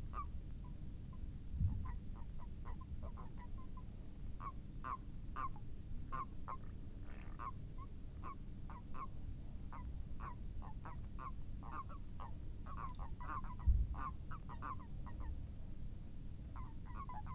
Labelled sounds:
Common Toad (Bufo bufo)
- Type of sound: advertisement call